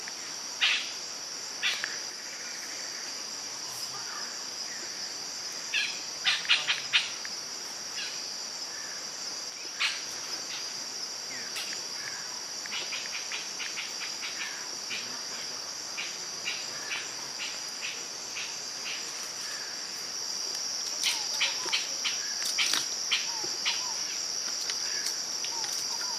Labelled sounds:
Yellow-rumped Cacique (Cacicus cela)
- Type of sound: song
- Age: adult
- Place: Monte Alegre Rio Paranã-Comunidade Sucuri-Bocão, Brazil
- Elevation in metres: 340
- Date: 2023-03-24 6:08
- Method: in the hand